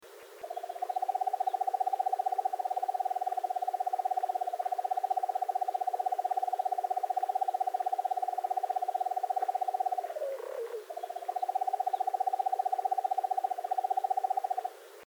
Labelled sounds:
Lesser Nighthawk (Chordeiles acutipennis)
- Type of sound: song
- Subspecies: aequatorialis
- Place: Chao, Trujillo, Peru
- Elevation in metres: 300
- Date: 2010-01-11 19:00